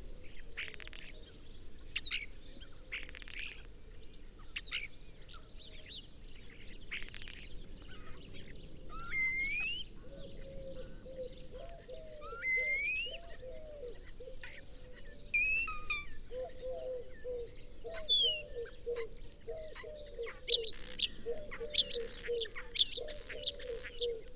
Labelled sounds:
Common Starling (Sturnus vulgaris)
- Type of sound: call